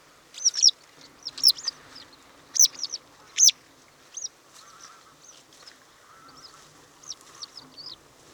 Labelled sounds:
Citrine Wagtail (Motacilla citreola)
- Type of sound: flight call
- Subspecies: citreola
- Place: Zavkhan, Uvs, Mongolia
- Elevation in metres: 1100
- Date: 2022-09-06 07:30